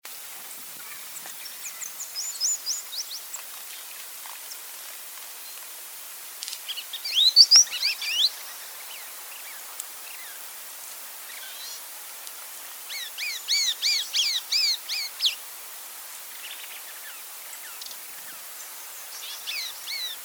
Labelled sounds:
Masked Gnatcatcher (Polioptila dumicola)
- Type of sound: call
- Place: Agua Blanca, Santa Cruz, Bolivia
- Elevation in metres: 500
- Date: 2001-09-25 08:00
- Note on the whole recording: Natural calls from a female that joined a mixed flock in low-shrub chaco. Overcast and remarkably cool weather. Males at this site can be bluish below or whitish (both forms present?)